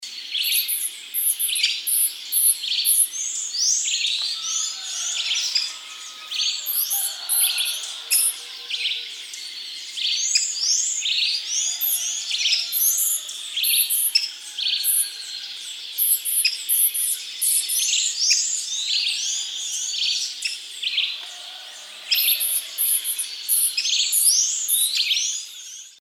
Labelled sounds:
Black Jacobin (Florisuga fusca)
- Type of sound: song
- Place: Serra da Cantareira, Guarulhos, Sao Paulo state, Brazil
- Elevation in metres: 930
- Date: 2000-10-21 06:26
- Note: Edge of secondary montane forest. Several birds around a feeder. The very high frequency song is by a bird perched in a nearby tree